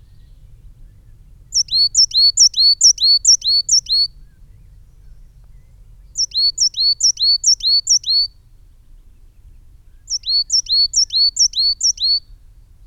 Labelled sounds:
Coal Tit (Periparus ater)
- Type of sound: song